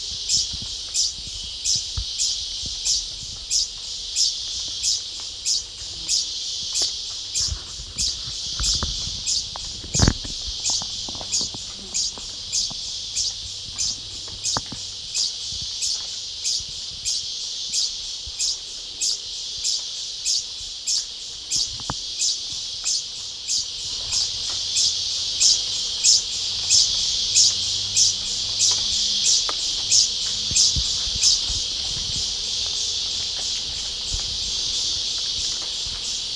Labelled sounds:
Long-billed Hermit (Phaethornis longirostris)
- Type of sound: song